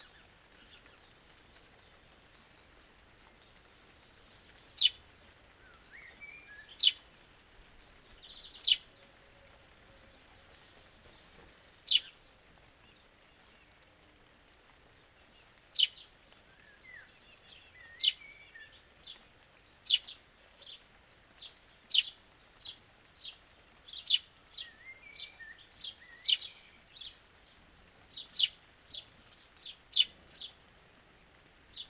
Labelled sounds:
Eurasian Tree Sparrow (Passer montanus)